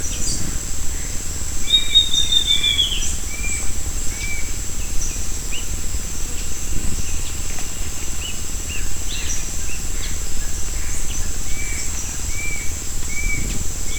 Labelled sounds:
Sclater's Antwren (Myrmotherula sclateri)
- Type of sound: song
- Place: CICRA, PE, Peru
- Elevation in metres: 350
- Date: 2007-10-04 07:49
- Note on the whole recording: track T1380. Habitat: Carrizo/Terra firme. Weather: humid, cloudy/smoky. Perch height: 8m. Distance to observer: 15m. Id-ed by: Voice. Sex of main vocalizer: ?. Number vocalizing: 1